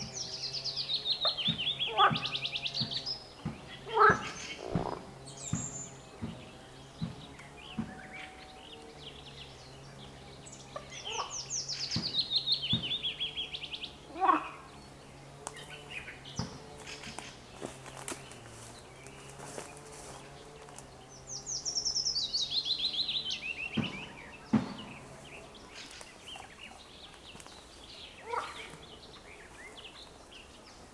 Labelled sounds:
Willow Warbler (Phylloscopus trochilus)
- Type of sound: song